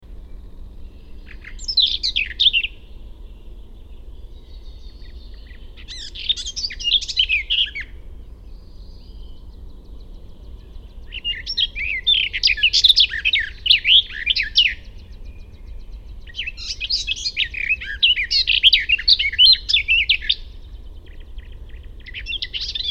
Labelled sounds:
Garden Warbler (Sylvia borin)
- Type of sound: song
- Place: Årike fyris (near Uppsala), Uppsala, Uppsala län, Sweden
- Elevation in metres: 0
- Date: 2019-05-27 07:00
- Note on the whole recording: Foggy morning. No wind. 12C. Bird in trees next to river some 20 m away. Telinga parabola. Mono mic. No filters